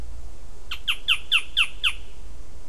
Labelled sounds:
Ochre-flanked Tapaculo (Eugralla paradoxa)
- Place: Isla Teja, Valdivia, Chile
- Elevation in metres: 0
- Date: 2022-09-25 12:00